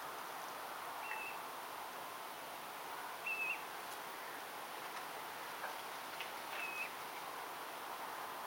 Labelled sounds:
Common Ringed Plover (Charadrius hiaticula)
- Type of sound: NFC, Nocturnal Flight Call, flight call
- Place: Rochefort, Charente-Maritime, Nouvelle-Aquitaine, France
- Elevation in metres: 0
- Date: 2019-05-08 02:30
- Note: Nocturnal Migration, Night Flight Call